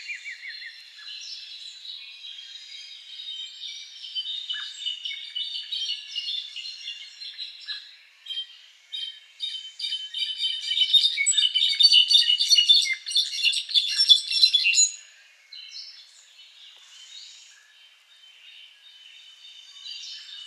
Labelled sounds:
Brown-backed Solitaire (Myadestes occidentalis)
- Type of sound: song